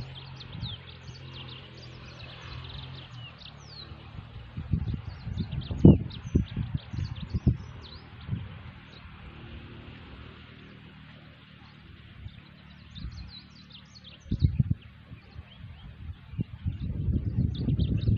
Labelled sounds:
Reichenow's Seedeater (Crithagra reichenowi)
- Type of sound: song